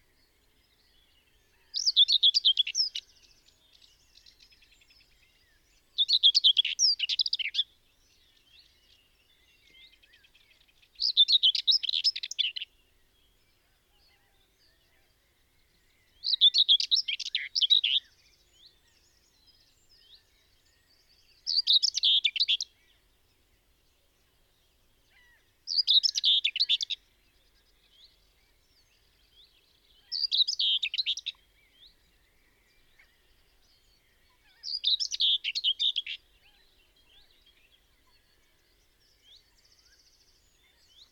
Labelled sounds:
Common Whitethroat (Curruca communis)
- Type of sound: song